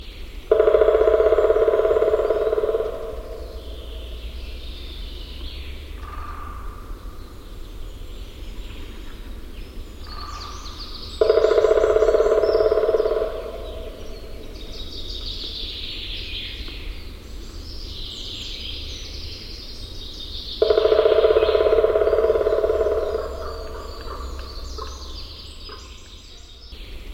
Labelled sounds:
Black Woodpecker (Dryocopus martius)
- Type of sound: drumming
- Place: Tikkamäki, Muurame, Central Finland, Finland
- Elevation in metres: 140
- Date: 2007-04-16 07:00